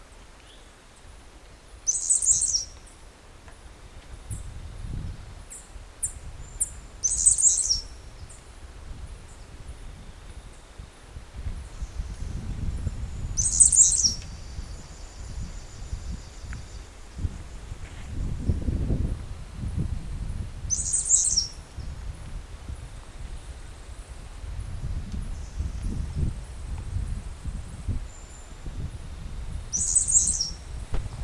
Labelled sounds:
Dull-colored Grassquit (Asemospiza obscura)
- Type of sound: song
- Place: Bosque Shollet, Villa Rica-Oxapampa Road, Pasco, Peru
- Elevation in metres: 2400
- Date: 2012-06-21 10:00